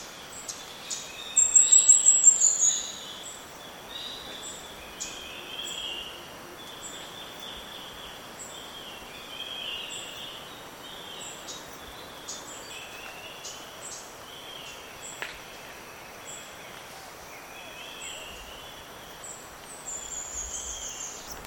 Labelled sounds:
Orange-bellied Flowerpecker (Dicaeum trigonostigma)
- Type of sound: call, song
- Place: Carita, West Java, Indonesia
- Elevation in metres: 240
- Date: 2014-09-26 09:00